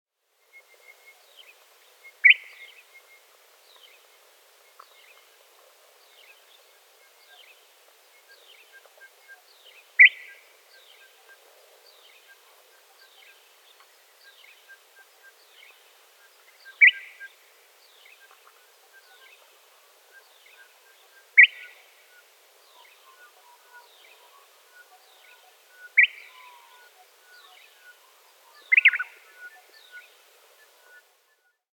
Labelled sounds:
Singing Honeyeater (Gavicalis virescens)
- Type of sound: call, song
- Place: Sturt NP, Olive Downs area, New South Wales, Australia
- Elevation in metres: 190
- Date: 2020-08-26 06:30